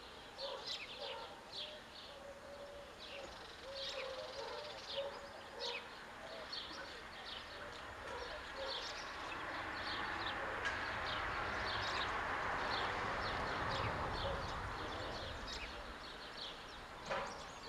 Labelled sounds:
Eurasian Tree Sparrow (Passer montanus)